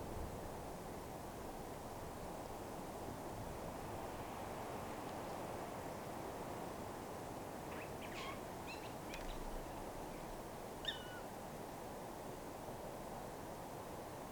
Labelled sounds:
Siberian Jay (Perisoreus infaustus)